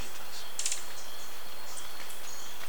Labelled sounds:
Golden Tanager (Tangara arthus)
- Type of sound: call
- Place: Parque Regional Barbas-Bremen, Filandia, Quindio. Sector Bremen-La Popa, Colombia
- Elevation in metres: 1900
- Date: 2007-12-02 11:15
- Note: Ref: OHM12B 0438